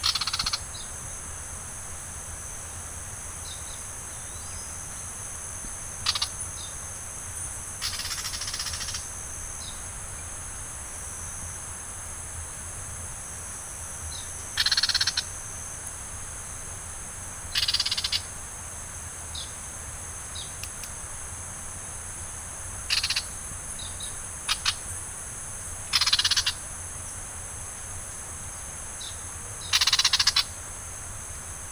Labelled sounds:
Bay Wren (Cantorchilus nigricapillus)